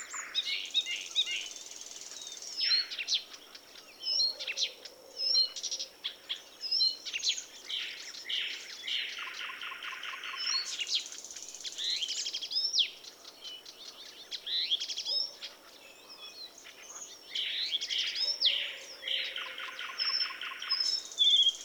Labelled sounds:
Blyth's Reed Warbler (Acrocephalus dumetorum)